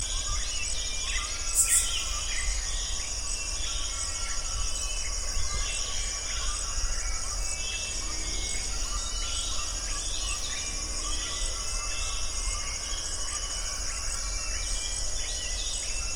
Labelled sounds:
Chestnut-rumped Babbler (Stachyris maculata)
- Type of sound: song
- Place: Planted Forests Zone, Wildlife Buffer, Sarawak, Malaysia
- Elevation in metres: 55
- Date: 2011-03-20 06:08